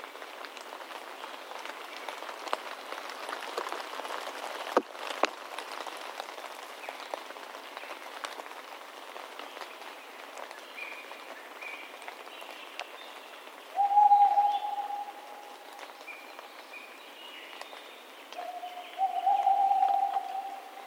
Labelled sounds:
Tawny Owl (Strix aluco)
- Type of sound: song